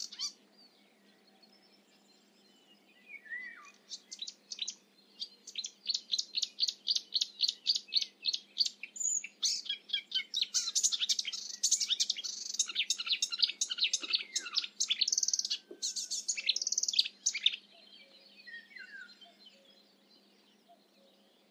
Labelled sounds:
Marsh Warbler (Acrocephalus palustris)
- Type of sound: song